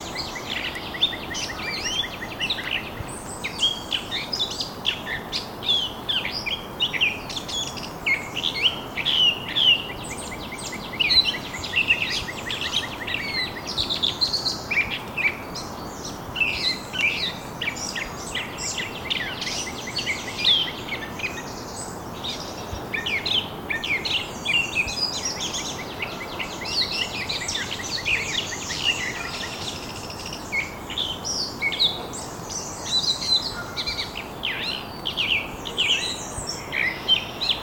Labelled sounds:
Grey Catbird (Dumetella carolinensis)
- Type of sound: song
- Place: Ottawa, Ottawa Division, Ontario, Canada
- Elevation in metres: 60
- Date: 2017-05-22 08:00
- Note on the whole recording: Recorded using Sennheiser ME-66 and Tascam DR-05. Volume increased using 'amplify' effect in Audacity. Same individual as XC388127